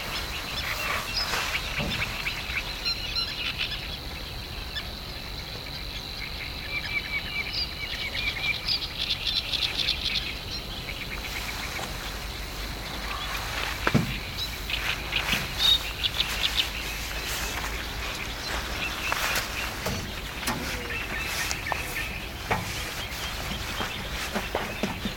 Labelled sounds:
Great Reed Warbler (Acrocephalus arundinaceus)
- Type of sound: song